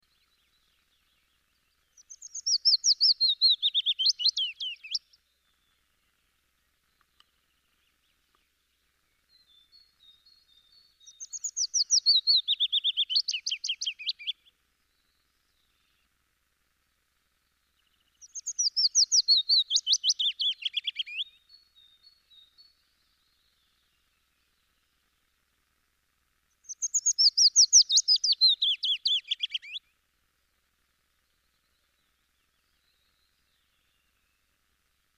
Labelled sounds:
Willow Warbler (Phylloscopus trochilus)
- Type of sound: song
- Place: Tivedens National Park, Västergötland, Sweden
- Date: 2007-04-29